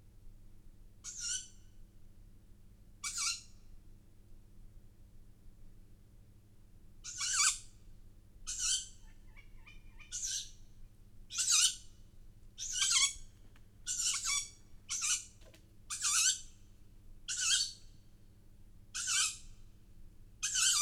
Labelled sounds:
Tawny Owl (Strix aluco)
- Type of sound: call